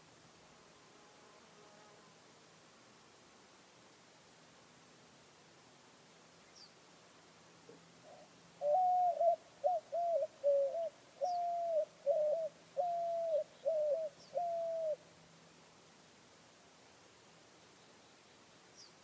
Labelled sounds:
White-winged Dove (Zenaida asiatica)
- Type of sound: song